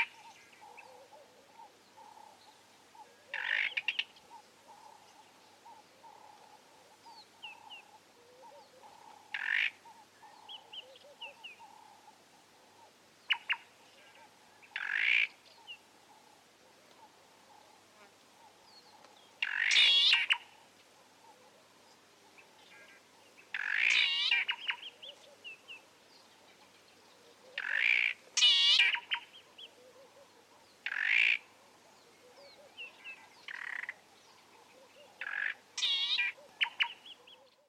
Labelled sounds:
Crimson-breasted Shrike (Laniarius atrococcineus)